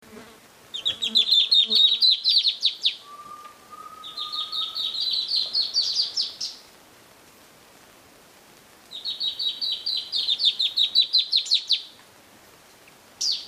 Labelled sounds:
Black-throated Antbird (Myrmophylax atrothorax)
- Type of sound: song
- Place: Barra do Bugres, Mato Grosso, Brazil
- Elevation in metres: 260
- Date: 2020-01-31 10:00